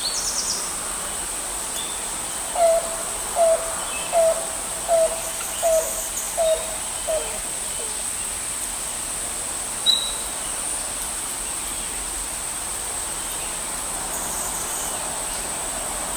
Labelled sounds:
Yellow-billed Cuckoo (Coccyzus americanus)
- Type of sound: call